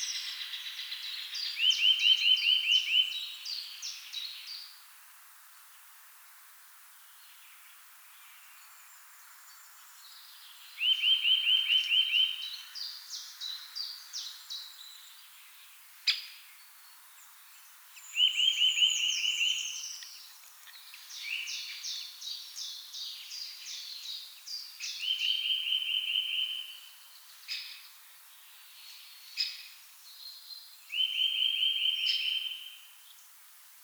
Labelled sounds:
Eurasian Nuthatch (Sitta europaea)
- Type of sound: song